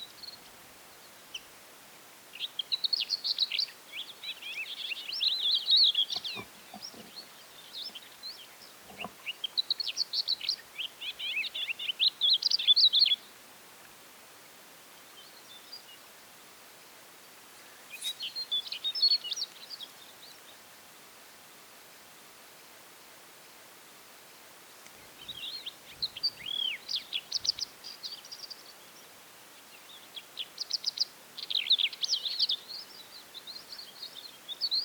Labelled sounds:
Thekla's Lark (Galerida theklae)